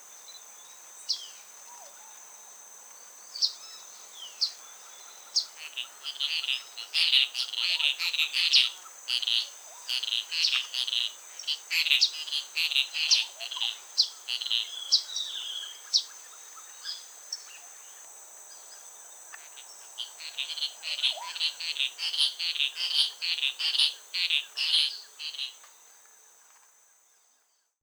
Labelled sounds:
Masked Tityra (Tityra semifasciata)
- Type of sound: song